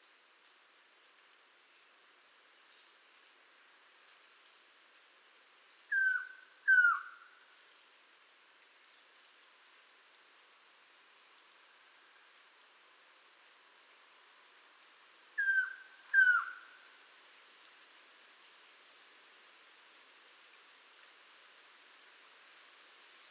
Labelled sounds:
Collared Trogon (Trogon collaris)
- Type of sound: song